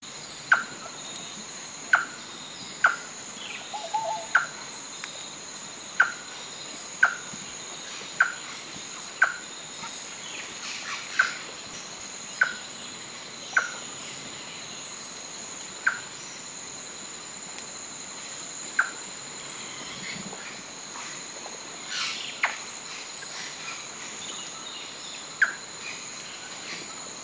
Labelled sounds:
Black-headed Trogon (Trogon melanocephalus)
- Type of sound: call
- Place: The Lodge at Pico Bonito, El Pino, Atlantida, Honduras
- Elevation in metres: 120
- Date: 2016-12-13 12:00